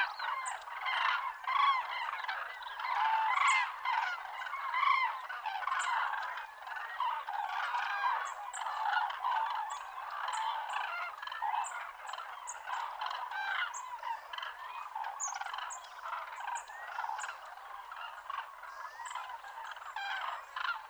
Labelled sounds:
Common Crane (Grus grus)
- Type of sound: call